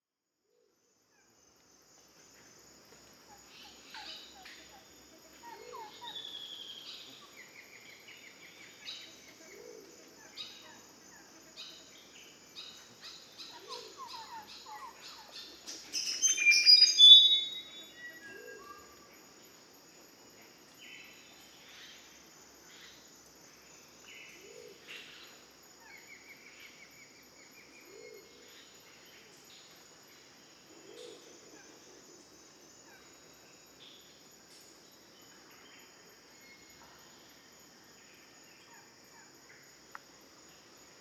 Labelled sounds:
Black Thicket Fantail (Rhipidura maculipectus)
- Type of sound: song
- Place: near Marandan Weser, Batanta, Indonesia
- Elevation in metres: 30
- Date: 2019-08-24 08:30